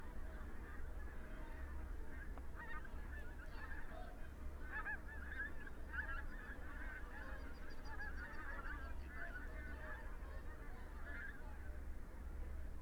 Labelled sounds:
Pink-footed Goose (Anser brachyrhynchus)
- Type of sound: call, flight call
- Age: adult
- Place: Caerlaverock WWT, Dumfriesshire, Scotland, United Kingdom
- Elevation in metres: 10
- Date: 2022-01-31 07:44
- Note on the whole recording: Pink-footed geese call ... dpa 4060s in parabolic to MixPre3 ... not edited ... background noise